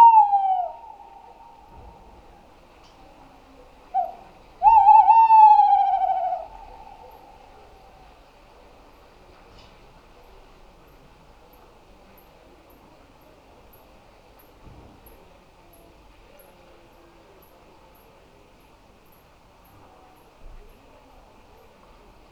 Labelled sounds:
Tawny Owl (Strix aluco)
- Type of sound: song